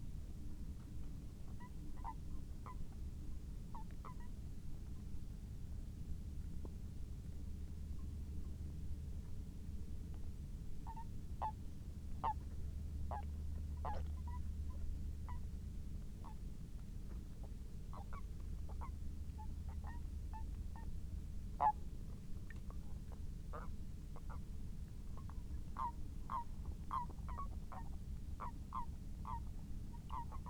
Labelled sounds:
Common Toad (Bufo bufo)
- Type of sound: advertisement call